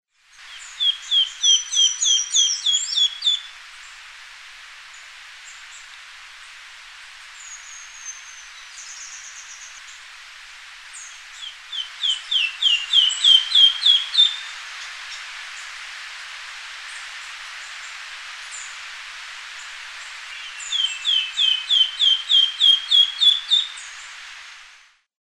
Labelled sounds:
Rufous Gnateater (Conopophaga lineata)
- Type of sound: ID certainty 100%. (Archiv. tape 329 side A track 33 seq. A)